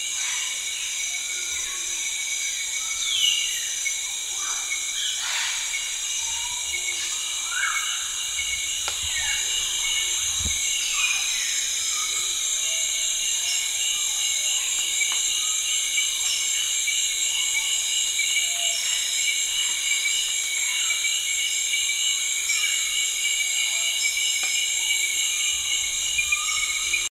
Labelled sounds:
Grey Parrot (Psittacus erithacus)
- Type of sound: song